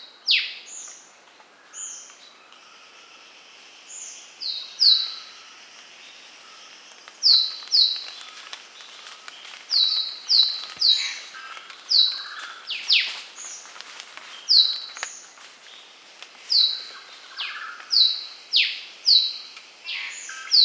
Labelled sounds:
Bornean Whistler (Pachycephala hypoxantha)
- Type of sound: song